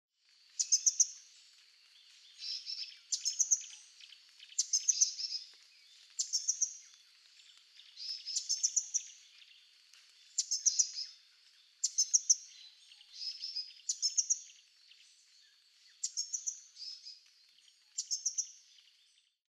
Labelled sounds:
African Dusky Flycatcher (Muscicapa adusta)
- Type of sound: call
- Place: Arusha National Park, Arusha, Tanzania
- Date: 2019-11-08 08:30